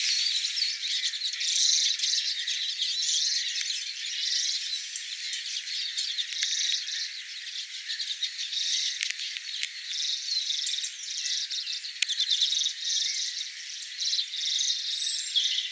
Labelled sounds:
Lesser Redpoll (Acanthis cabaret)
- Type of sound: call
- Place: Middleton Lakes RSPB, Staffordshire, England, United Kingdom
- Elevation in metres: 60
- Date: 2022-03-08 08:30